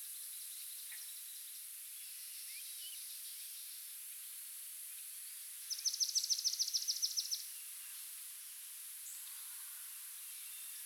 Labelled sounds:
Swamp Sparrow (Melospiza georgiana)
- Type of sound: song